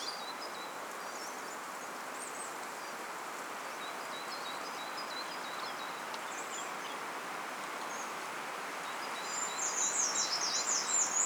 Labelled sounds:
Eurasian Treecreeper (Certhia familiaris)
- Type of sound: song